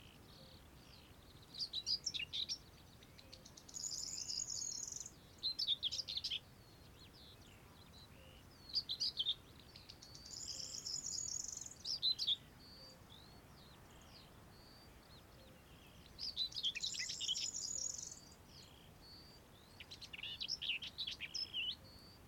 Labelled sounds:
Common Whitethroat (Curruca communis)
- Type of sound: song
- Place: Gmina Góra (near Radosław), górowski, Dolnośląskie, Poland
- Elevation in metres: 80
- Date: 2021-05-15 09:43